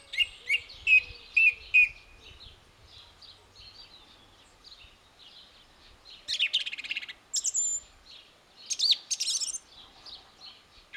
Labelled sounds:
Song Thrush (Turdus philomelos)
- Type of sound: song